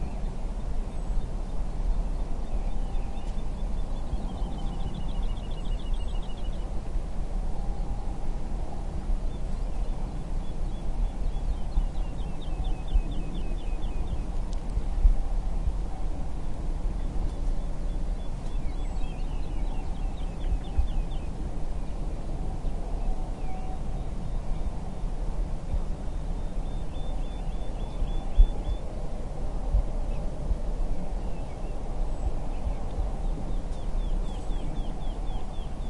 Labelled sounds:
Woodlark (Lullula arborea)
- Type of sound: song